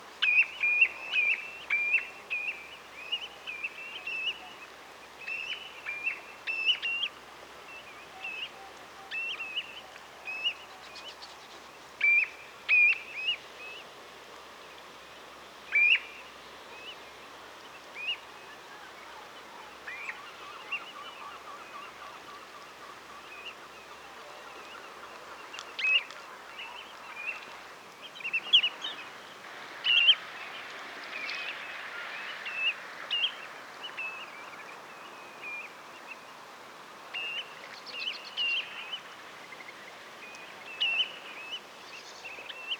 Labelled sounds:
Common Ringed Plover (Charadrius hiaticula)
- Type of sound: flight call
- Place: Île-de-Sein, Finistère, Bretagne, France
- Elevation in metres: 0
- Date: 2020-08-31 07:00